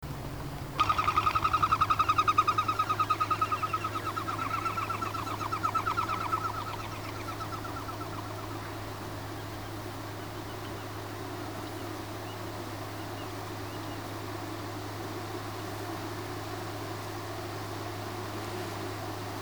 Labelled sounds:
Barrow's Goldeneye (Bucephala islandica)
- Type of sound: noises of wings during flight
- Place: Northeast, Iceland
- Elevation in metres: 280
- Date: 1996-06-08